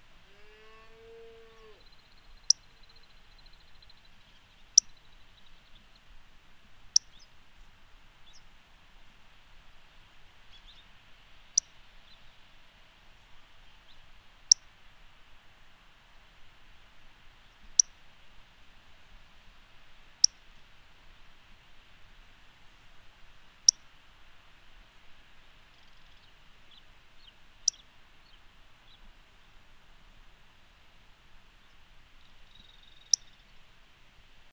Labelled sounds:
Cream-winged Cinclodes (Cinclodes albiventris)
- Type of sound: call